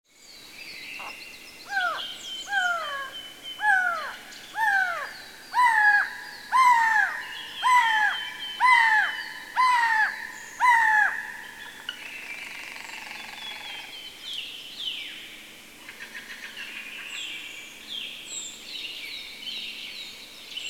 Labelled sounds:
Eurasian Jay (Garrulus glandarius)
- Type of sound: song
- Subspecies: glandarius
- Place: Gmina Augustów (near Augustów), Augustów County, Podlaskie Voivodeship, Poland
- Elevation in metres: 120
- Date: 2022-04-14 08:00